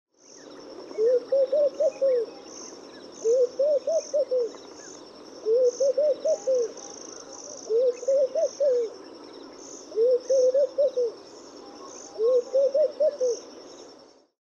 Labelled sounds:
Laughing Dove (Spilopelia senegalensis)
- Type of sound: song
- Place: Kilimanjaro Golf and Wildlife Estate, Usa River, Arusha, Tanzania
- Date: 2019-11-07 16:30